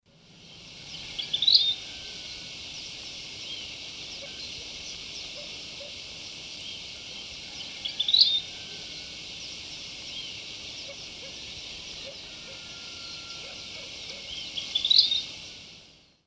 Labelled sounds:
Vermilion Flycatcher (Pyrocephalus obscurus)
- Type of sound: song
- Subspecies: piurae
- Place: Pichincha: Tumbaco area, Ecuador
- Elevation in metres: 2300